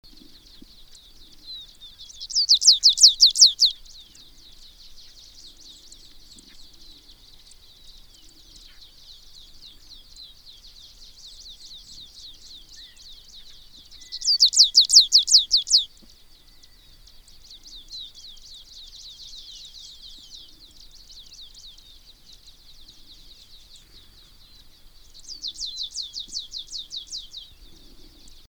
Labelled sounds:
Stripe-tailed Yellow Finch (Sicalis citrina)
- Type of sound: song
- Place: Serra da Canastra, Minas Gerais, Brazil
- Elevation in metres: 1500
- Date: 2002-10-31 06:24
- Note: Upper park - savanna (cerrado campo sujo)